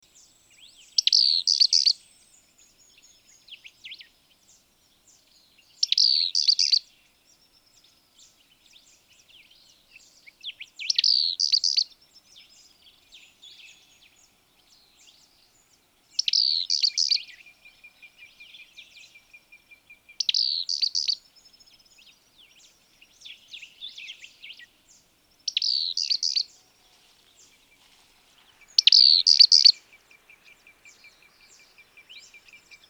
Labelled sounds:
Yellow-billed Tit-Tyrant (Anairetes flavirostris)
- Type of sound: dawn song
- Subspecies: flavirostris
- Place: Along road down to the Río Khatu; near Inquisivi, La Paz, Bolivia
- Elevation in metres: 2300
- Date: 2013-08-23 06:25
- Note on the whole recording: natural vocalization; dawn song from a bird perched low and mostly hidden in dense arid scrub